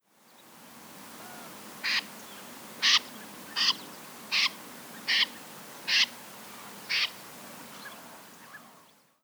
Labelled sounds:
Common Snipe (Gallinago gallinago)
- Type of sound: flight call
- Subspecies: gallinago
- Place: Koguva, Muhu, Saare maakond, Estonia
- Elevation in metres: 0
- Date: 2020-08-14 11:00
- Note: NR, HPF